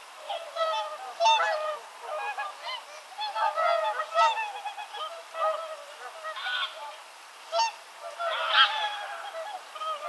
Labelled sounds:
Whooper Swan (Cygnus cygnus)